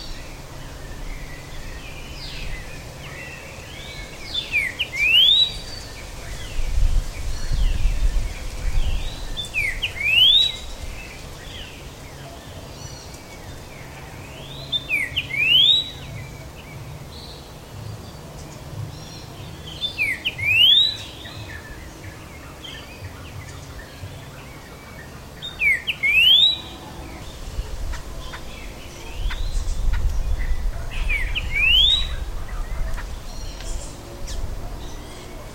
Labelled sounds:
Cinnamon-bellied Saltator (Saltator grandis)
- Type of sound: song